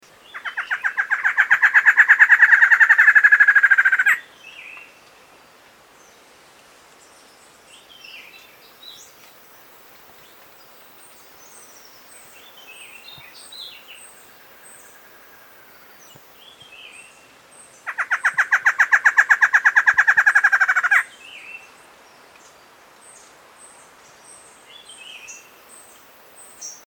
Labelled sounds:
Barred Antshrike (Thamnophilus doliatus)
- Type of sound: song
- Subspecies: eremnus
- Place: Coiba Island, Panama
- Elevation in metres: 10
- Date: 2016-12-24